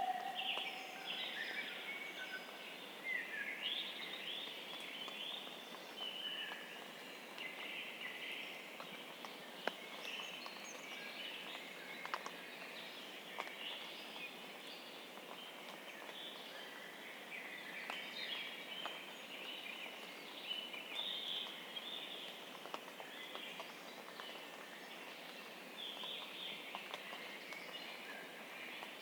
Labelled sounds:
Tawny Owl (Strix aluco)
- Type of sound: song